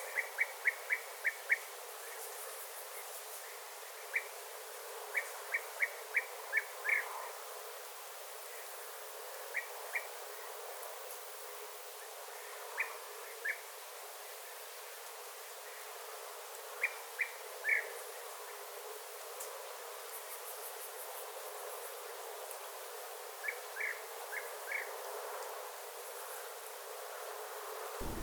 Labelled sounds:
European Bee-eater (Merops apiaster)
- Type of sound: flight call